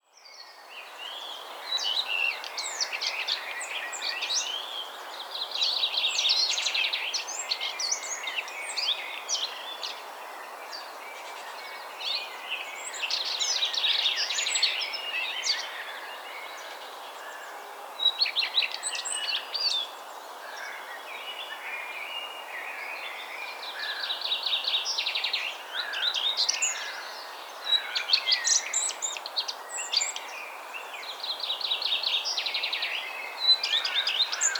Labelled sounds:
Common Redstart (Phoenicurus phoenicurus)
- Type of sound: aberrant, song, subsong
- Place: Viikki-Vanhankaupunginlahti, Helsinki, Uusimaa, Finland
- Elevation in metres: 0
- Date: 2021-05-12 06:30
- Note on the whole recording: Extended song with subsong elements and imitations